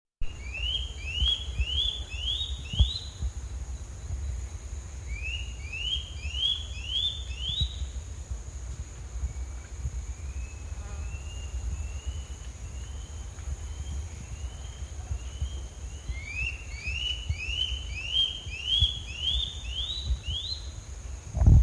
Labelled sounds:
Common Scale-backed Antbird (Willisornis poecilinotus)
- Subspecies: poecilinotus